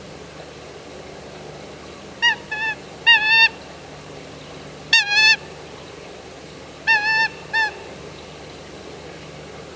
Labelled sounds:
Eurasian Coot (Fulica atra)
- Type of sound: call, flight call, nocturnal flight call
- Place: Great Britain (near Meppershall), Central Bedfordshire, England, United Kingdom
- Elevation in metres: 70
- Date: 2020-04-08 02:05
- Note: Recorder runs all night. No modification to recording but 300Hz high-pass filter set on recorder